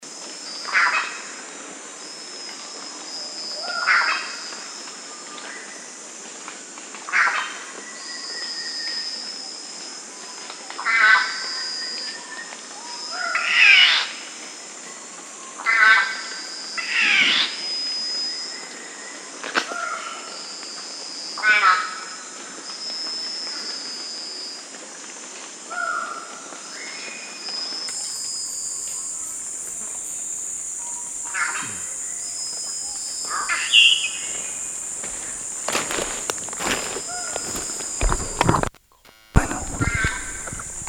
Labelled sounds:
Yellow-faced Myna (Mino dumontii)
- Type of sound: call
- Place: Elevala River, Western Province, Papua New Guinea
- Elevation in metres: 30
- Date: 2007-06-14 06:59
- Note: ID by Iain Woxvold